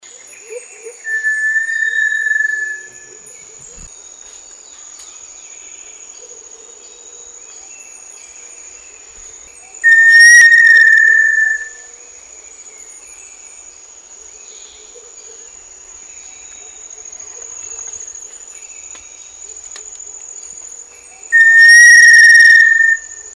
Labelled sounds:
Little Tinamou (Crypturellus soui)
- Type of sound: song
- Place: Bosque del Rio Tigre Lodge, Osa Peninsula, Costa Rica
- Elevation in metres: 130
- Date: 2014-01-21 09:30